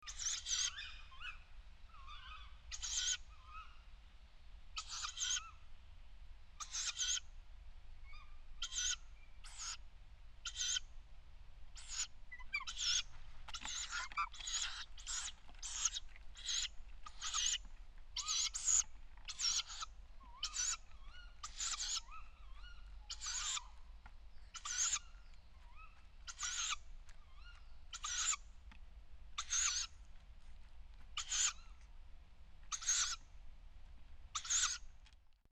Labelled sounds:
Tawny Owl (Strix aluco)
- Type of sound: begging call, call
- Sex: female
- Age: juvenile
- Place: Heinola, Lahti, Päijänne Tavastia, Finland
- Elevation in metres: 90
- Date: 1987-06-14